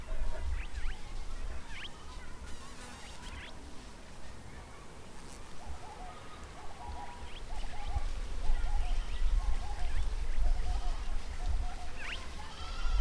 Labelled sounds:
Purple Starling (Lamprotornis purpureus)
- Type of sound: call
- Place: Larabanga, West Gonja, Northern Region, Ghana
- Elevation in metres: 170
- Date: 2001-01-27 11:00
- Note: No modification. Near the village but no exact location was recorded